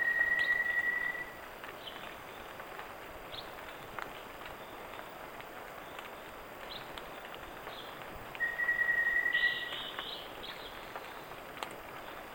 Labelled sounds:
Rufous-fronted Babbler (Cyanoderma rufifrons)
- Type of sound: song